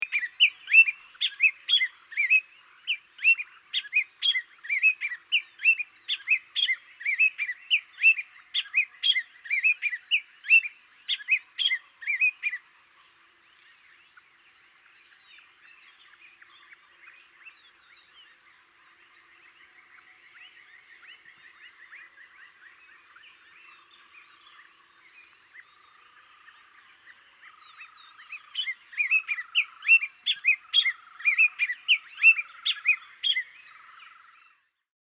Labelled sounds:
Black-faced Tanager (Schistochlamys melanopis)
- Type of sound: song
- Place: Zanderij, Airport area, Suriname
- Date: 2014-03-14
- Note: ID certainty 80%. At dawn. Bird not seen